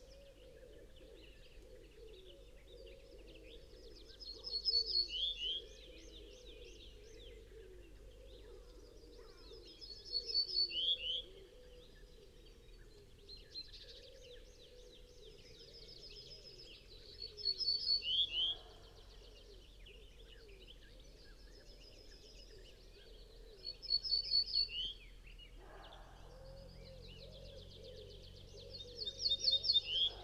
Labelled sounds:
Ortolan Bunting (Emberiza hortulana)
- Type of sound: song